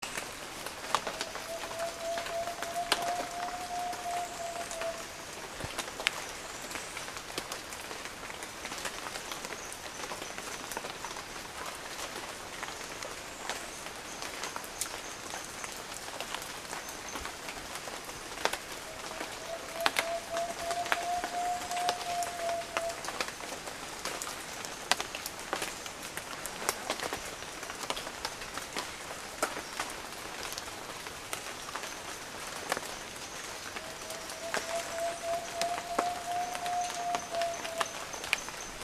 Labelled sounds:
Plain-backed Antpitta (Grallaria haplonota)
- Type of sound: song
- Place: Reserva Natural río Ñambí, Vereda el Barro, Altaquer, Barbacoas, Nariño., Colombia
- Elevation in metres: 1400
- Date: 2016-08-16 06:30